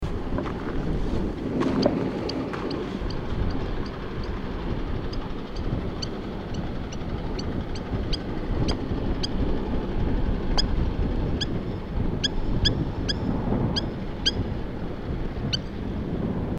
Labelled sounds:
Spur-winged Lapwing (Vanellus spinosus)
- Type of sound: alarm call, flight call
- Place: Al Bad', Al Bad, Tabuk Province, Saudi Arabia
- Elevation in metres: 130
- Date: 2021-10-04 12:00